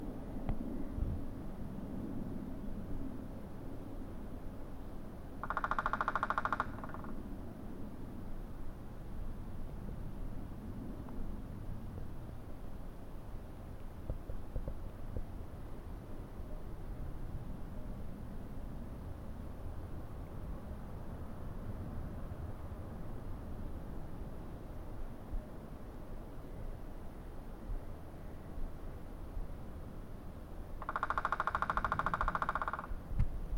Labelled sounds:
Eurasian Three-toed Woodpecker (Picoides tridactylus)
- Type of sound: drumming
- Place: Berchtesgadener Land (near Ramsau bei Berchtesgaden), Upper Bavaria, Bavaria, Germany
- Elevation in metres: 1300
- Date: 2022-09-21 16:50